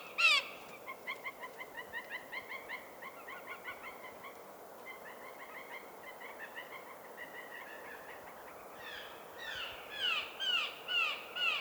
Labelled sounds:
Blue Jay (Cyanocitta cristata)
- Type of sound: call